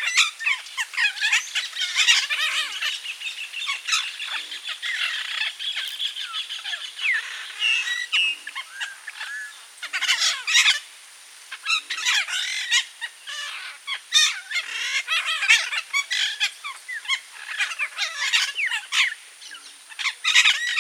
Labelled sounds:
Golden-collared Macaw (Primolius auricollis)
- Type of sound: call